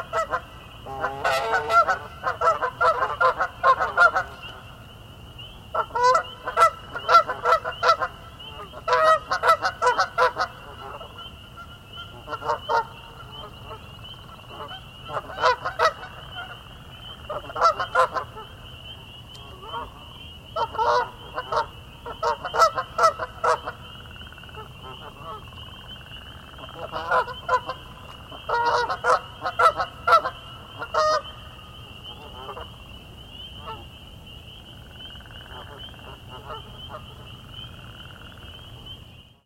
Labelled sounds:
Canada Goose (Branta canadensis)
- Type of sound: call